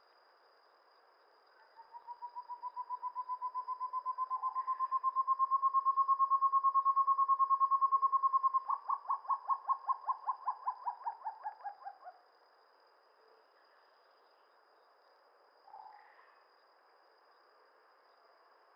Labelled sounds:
Short-tailed Antthrush (Chamaeza campanisona)
- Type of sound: song